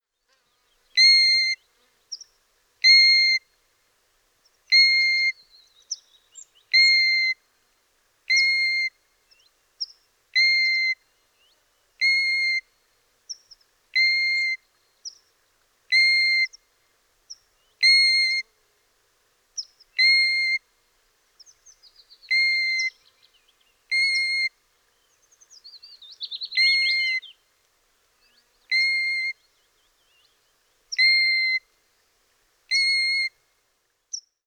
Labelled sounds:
European Golden Plover (Pluvialis apricaria)
- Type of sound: alarm call, call
- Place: Falkvåltjänarna, Storsjö, Härjedalen, Sweden
- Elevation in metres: 900
- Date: 2021-07-17 05:39
- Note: Recorded: Other distinguishable species: General observations: Alpine moor with minor bogs, close to a mountain lake. Plover calls perched at a stone. Temperature: 11°C/51.8 °F. No wind. Recording remarks: The alarm call when perched appeared to be longer and with a slightly different pitch than the alarm call uttered when in flight, see e.g. XC663985. Sound classification and rendering: NatureGuides, 2020, Birds of Western Palearctic, AppStore. Recording equipment: Dodotronic Hi-sound Stereo AOL Parabolic Microphone, Sony PCM-A10 Recorder